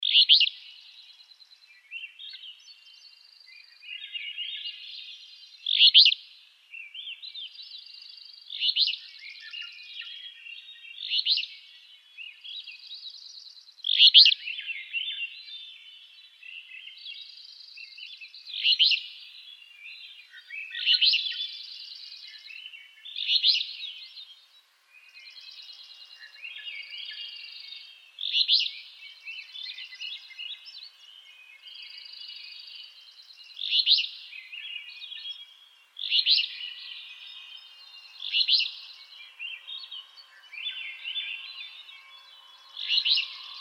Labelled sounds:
Alder Flycatcher (Empidonax alnorum)
- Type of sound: dawn song
- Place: Meziadin Lake Provincial Park, British Columbia, Canada
- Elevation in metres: 260
- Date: 2014-06-25 03:41
- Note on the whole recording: 2nd recording of this individual's dawn song (which sounds much like day song)